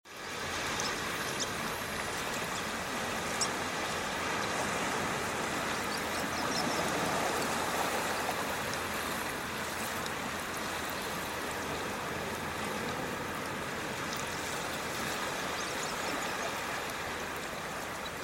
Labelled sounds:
Sanderling (Calidris alba)
- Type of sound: call
- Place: Praia do Forte do Cão, Caminha, Viana do Castelo, Portugal
- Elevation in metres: 0
- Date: 2021-08-27 17:21